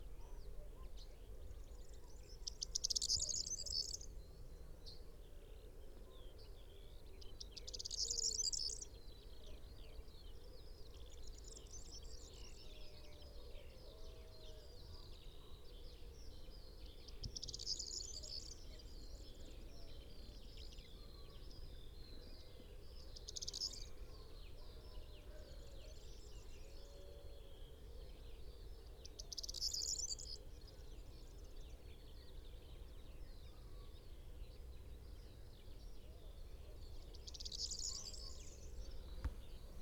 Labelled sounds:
Corn Bunting (Emberiza calandra)
- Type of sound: song
- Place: Ryedale District (near West Heslerton), North Yorkshire, England, United Kingdom
- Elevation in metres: 170
- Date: 2017-04-09 07:14